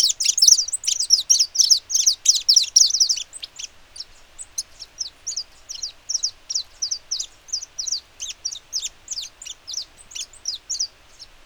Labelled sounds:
Chestnut-bellied Flowerpiercer (Diglossa gloriosissima)
- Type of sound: song